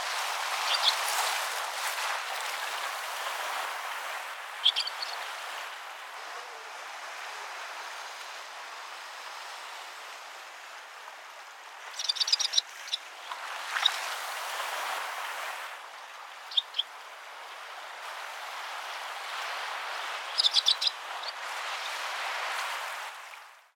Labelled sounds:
Purple Sandpiper (Calidris maritima)
- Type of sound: call
- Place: Great Britain, Kent, England, United Kingdom
- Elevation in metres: 10
- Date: 2017-03-06 10:30
- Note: Feeding on edge of wave-washed chalk platform